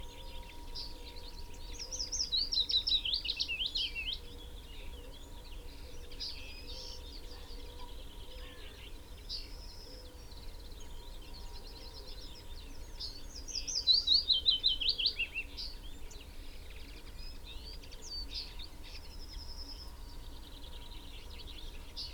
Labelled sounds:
Willow Warbler (Phylloscopus trochilus)
- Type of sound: song
- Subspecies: trochilus
- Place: Ryedale District (near Weaverthorpe), North Yorkshire, England, United Kingdom
- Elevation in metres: 90
- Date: 2020-05-31 05:12